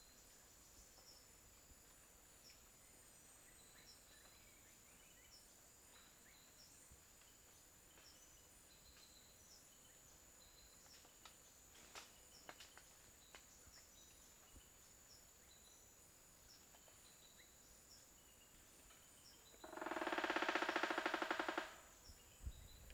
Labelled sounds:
Pale-headed Woodpecker (Gecinulus grantia)
- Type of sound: drumming